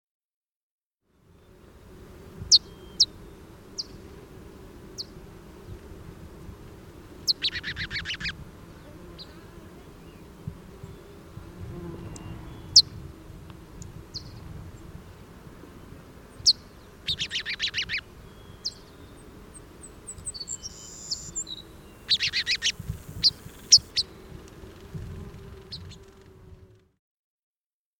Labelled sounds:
Golden-crowned Sparrow (Zonotrichia atricapilla)
- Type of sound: call
- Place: Fraser-Fort George G, Fraser-Fort George, British Columbia, Canada
- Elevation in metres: 1600
- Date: 2018-07-14 10:30
- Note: One of dozens of Golden-crowned Sparrows calling from the small islands of stunted conifers in the sub-alpine just below the summit of Morfee Mountain